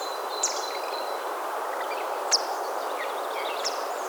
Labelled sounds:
Grey Wagtail (Motacilla cinerea)
- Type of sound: call
- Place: Rechka Mishiha village at Baikal Ringing Station, Tankhoy, Irkutsk, Russian Federation
- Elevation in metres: 461
- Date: 2018-05-27 13:19